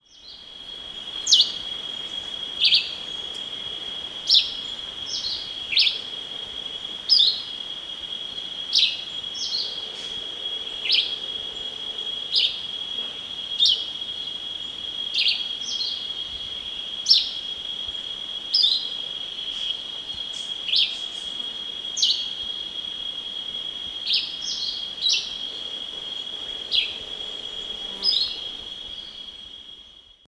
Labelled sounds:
Yellow-green Vireo (Vireo flavoviridis)
- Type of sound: song
- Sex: male
- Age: adult
- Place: Los Tarrales, Suchitepéquez, Guatemala
- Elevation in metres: 750
- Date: 2023-03-31 09:37
- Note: Another individual can be heard singing in the background